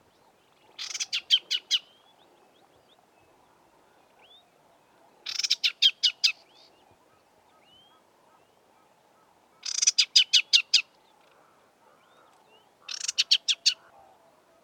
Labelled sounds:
Chestnut-vented Warbler (Curruca subcoerulea)
- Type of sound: song
- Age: adult
- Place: Aberdeen Plain (near Noagashoogte), Western District, Eastern Cape, South Africa
- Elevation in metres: 480
- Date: 2022-08-10 07:00
- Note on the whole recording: At least two birds were singing and calling in this sound clip recorded in scattered bushes on a warm calm winter's morning. Halfway through this sound clip you can hear the two birds making contact calls to each other whilst foraging in bushes near to each other